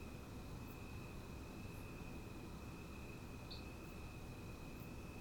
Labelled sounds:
Ortolan Bunting (Emberiza hortulana)
- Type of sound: nocturnal flight call
- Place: Saint-Junien, Haute-Vienne, Nouvelle-Aquitaine, France
- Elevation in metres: 220
- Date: 2022-08-17 00:18